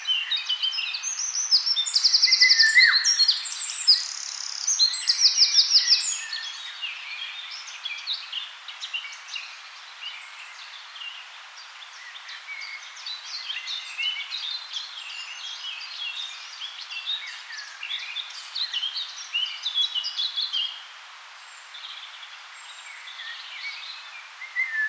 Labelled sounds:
Eurasian Golden Oriole (Oriolus oriolus)